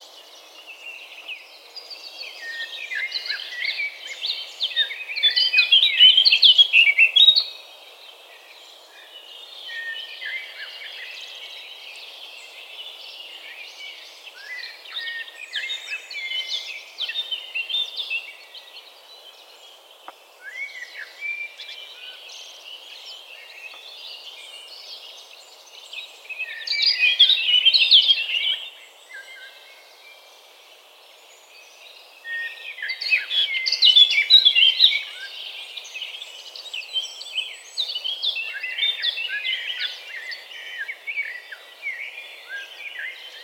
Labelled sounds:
Eurasian Blackcap (Sylvia atricapilla)
- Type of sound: song
- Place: Augsburg, Siebentischwald, Alte Schiessheide, Germany
- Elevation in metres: 500
- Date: 2014-05-10 07:30
- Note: on a little heath in mixed forest